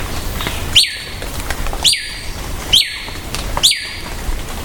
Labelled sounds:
Cinnamon-vented Piha (Lipaugus lanioides)
- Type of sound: call
- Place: RPPN Serra Bonita, Camacan, Bahia., Brazil
- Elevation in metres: 850
- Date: 2014-10-30 10:30